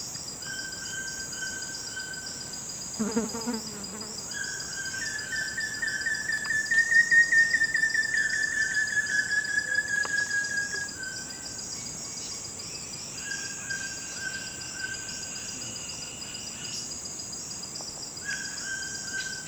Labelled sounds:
Rufous-fronted Antthrush (Formicarius rufifrons)
- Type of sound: song